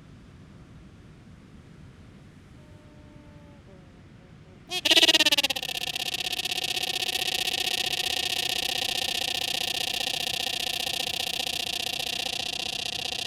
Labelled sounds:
Grey Petrel (Procellaria cinerea)
- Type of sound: song